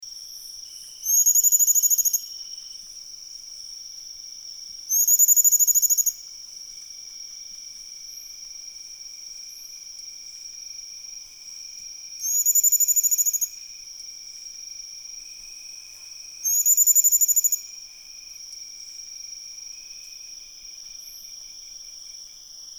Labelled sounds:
Moustached Puffbird (Malacoptila mystacalis)
- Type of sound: call
- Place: RNA Arrierito Antioqueño, Anorí, Antioquia, Colombia
- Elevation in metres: 1800
- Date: 2011-06-16 15:00